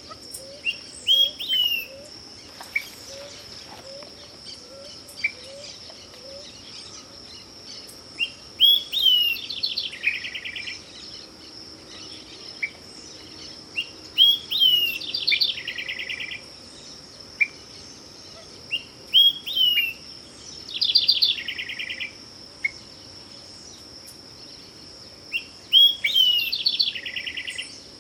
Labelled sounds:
Olive-sided Flycatcher (Contopus cooperi)
- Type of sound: song